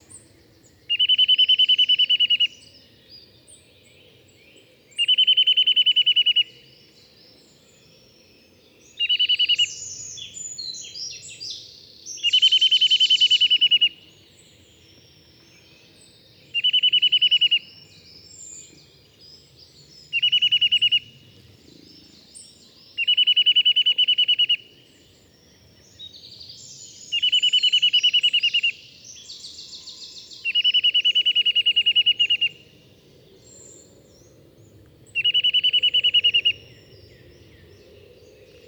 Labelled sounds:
Eurasian Nuthatch (Sitta europaea)
- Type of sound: song
- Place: Broxa Forest, North Yorkshire, England, United Kingdom
- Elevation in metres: 160
- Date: 2022-05-02 07:30
- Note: song type 'trill'. same bird as XC726454